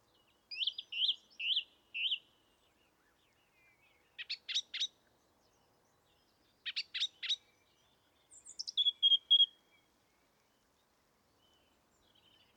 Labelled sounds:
Song Thrush (Turdus philomelos)
- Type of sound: song